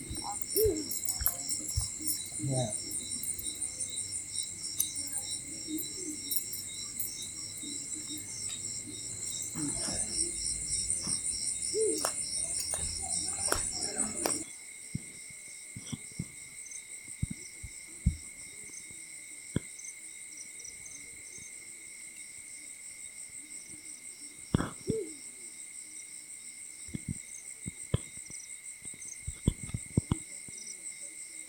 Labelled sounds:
Greyish Eagle-Owl (Bubo cinerascens)
- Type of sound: song
- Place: Mole National Park, Ghana
- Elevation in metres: 150
- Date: 2021-11-02 20:00